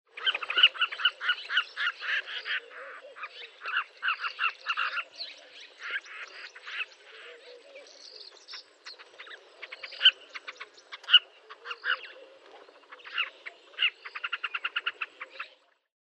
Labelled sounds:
Southern Carmine Bee-eater (Merops nubicoides)
- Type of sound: call
- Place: Punda Maria area, Kruger National Park, Limpopo, South Africa
- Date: 2013-02-08 07:00